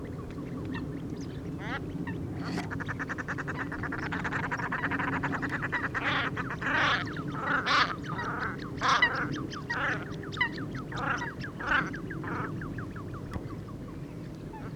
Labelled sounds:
Common Shelduck (Tadorna tadorna)
- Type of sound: call
- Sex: female, male
- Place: Hâble Ault (near Cayeux-sur-Mer), Somme, Hauts-de-France, France
- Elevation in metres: 0
- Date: 2019-02-23 11:00
- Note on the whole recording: Breeding calls